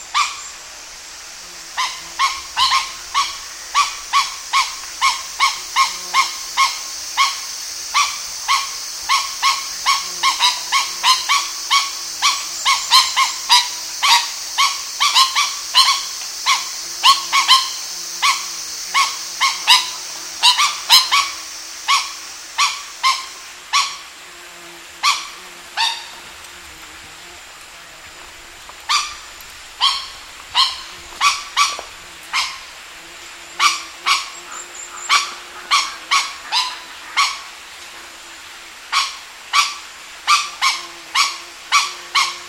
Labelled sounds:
Halmahera Paradise-crow (Lycocorax pyrrhopterus)
- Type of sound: call